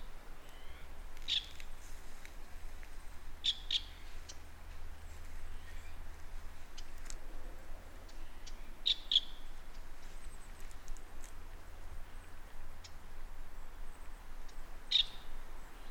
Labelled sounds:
Virginia Rail (Rallus limicola)
- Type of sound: call